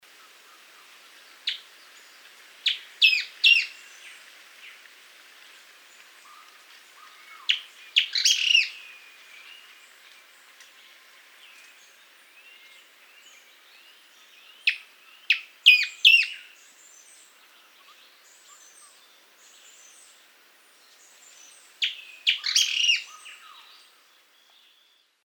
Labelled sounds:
Serra do Mar Tyrant-Manakin (Neopelma chrysolophum)
- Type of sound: song
- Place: Parque Estadual Intervales. Barra Grande, Brazil
- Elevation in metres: 800
- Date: 2003-10-09 06:45
- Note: Secondary montane forest. A single bird in midstorey